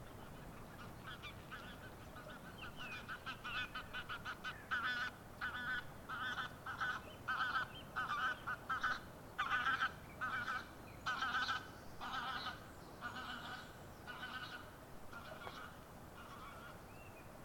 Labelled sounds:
Greylag Goose (Anser anser)
- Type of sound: flight call
- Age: adult
- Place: Kinloch, Isle of Rum, Scotland, United Kingdom
- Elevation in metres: 10
- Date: 2021-04-04 08:05